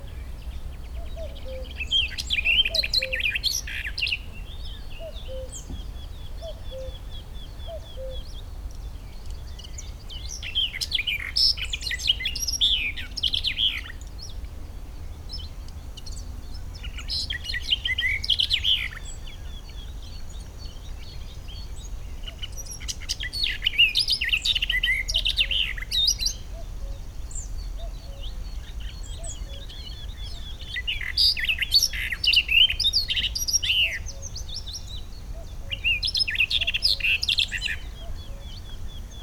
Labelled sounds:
Barred Warbler (Curruca nisoria)
- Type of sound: song
- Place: Rezavka, Slovakia
- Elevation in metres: 147
- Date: 2012-04-30 5:55